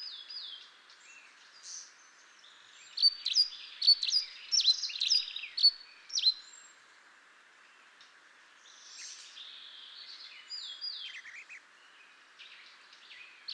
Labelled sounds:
Patagonian Sierra Finch (Phrygilus patagonicus)